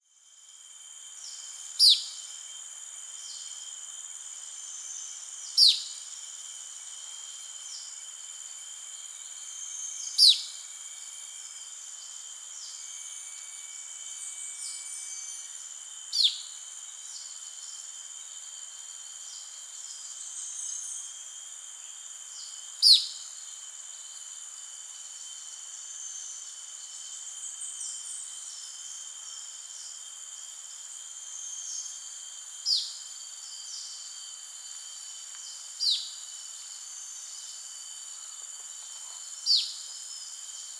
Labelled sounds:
Lesser Green Leafbird (Chloropsis cyanopogon)
- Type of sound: call
- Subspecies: cyanopogon
- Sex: female
- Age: juvenile
- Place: Panti Bird Sanctuary, Johor, Malaysia
- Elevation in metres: 10
- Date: 2022-08-07 12:30